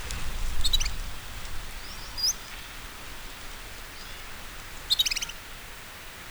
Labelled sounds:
Atlantic Canary (Serinus canaria)
- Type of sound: call
- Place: Isla de la Gomera (near Vallehermoso), Santa Cruz de Tenerife, Canarias, Spain
- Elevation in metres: 1100
- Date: 2017-01-18 08:50